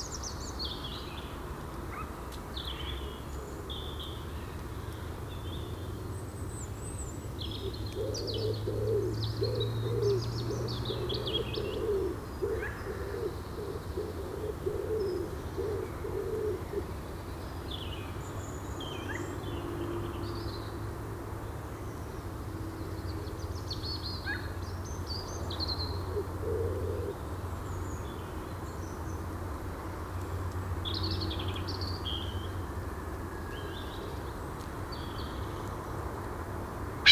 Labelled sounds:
Lady Amherst's Pheasant (Chrysolophus amherstiae)
- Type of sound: call